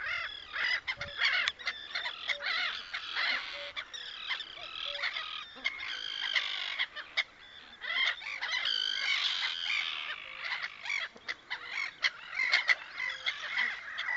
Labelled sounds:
Common Tern (Sterna hirundo)